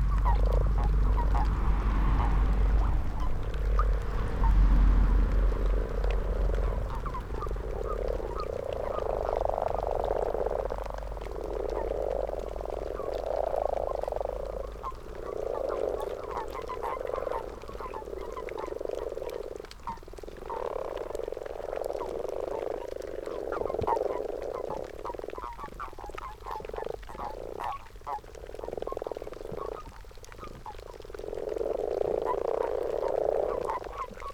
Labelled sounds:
Common Frog (Rana temporaria)
- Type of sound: advertisement call